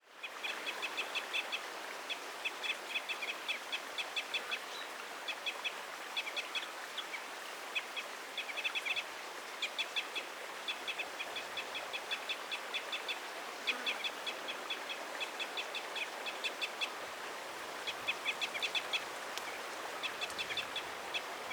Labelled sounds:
Red Crossbill (Loxia curvirostra)
- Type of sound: call
- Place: Sierra Norte (near Rascafría), Madrid, Comunidad de Madrid, Spain
- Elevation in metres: 1800
- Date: 2016-08-20 13:40